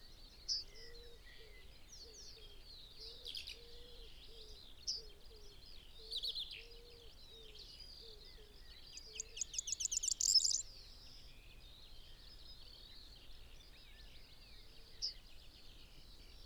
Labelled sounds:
Corn Bunting (Emberiza calandra)
- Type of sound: song